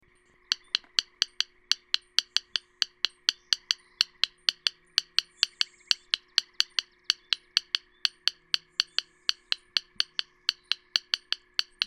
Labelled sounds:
Yellow Rail (Coturnicops noveboracensis)
- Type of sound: song
- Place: McGregor Marsh, Aitkin Co., Minnesota, United States
- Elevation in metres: 370
- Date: 2012-06-04 00:20
- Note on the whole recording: natural vocalization from a bird in a grassy marsh with shallow (0.3m) water